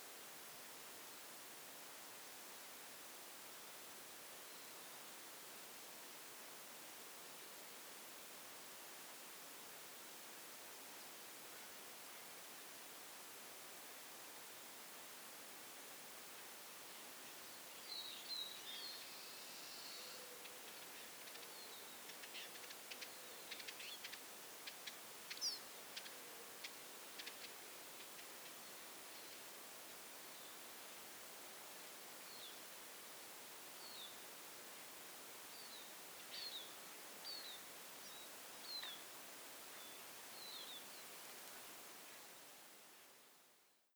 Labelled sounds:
Eurasian Siskin (Spinus spinus)